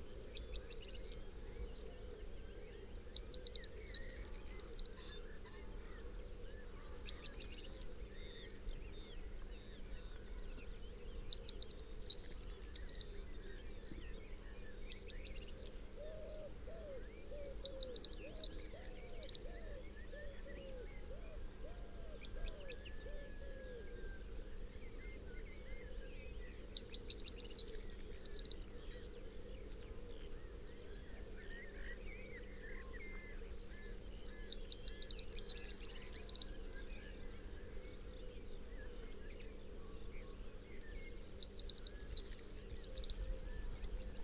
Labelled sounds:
Corn Bunting (Emberiza calandra)